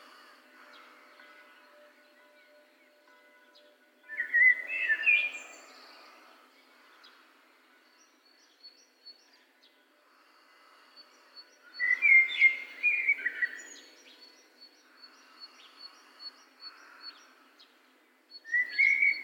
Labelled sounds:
Common Blackbird (Turdus merula)
- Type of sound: song